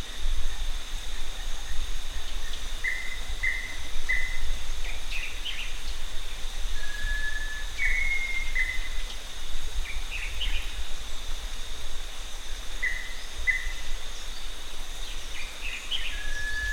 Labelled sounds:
Eastern Bearded Greenbul (Criniger chloronotus)
- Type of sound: call